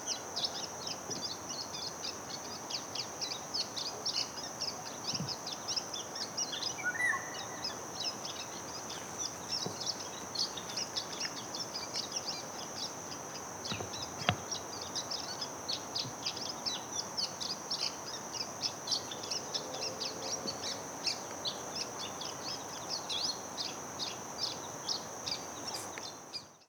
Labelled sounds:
Eurasian Golden Oriole (Oriolus oriolus)